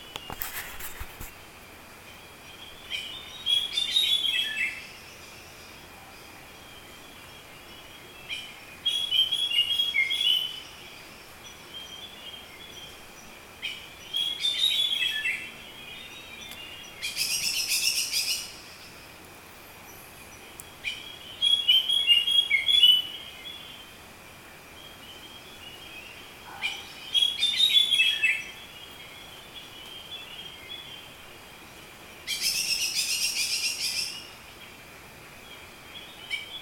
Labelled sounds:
Visayan Bulbul (Hypsipetes guimarasensis)
- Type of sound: call, song
- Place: Sibaliw Research Station Panay, Philippines
- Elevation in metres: 800
- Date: 2017-03-14 07:00